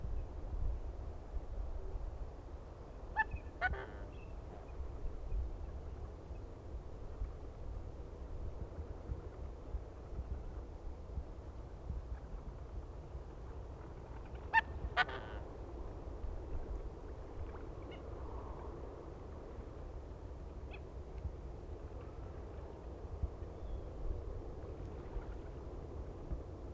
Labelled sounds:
Coscoroba Swan (Coscoroba coscoroba)
- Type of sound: call
- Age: adult
- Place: Hualpén, Concepcion, Bío Bío, Chile
- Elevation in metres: 0
- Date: 2021-06-20 15:53
- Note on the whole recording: Dos cisnes de coscoroba pasaron frente a nuestro escondite, el individuo que iba enfrente vocalizaba estirando el cuello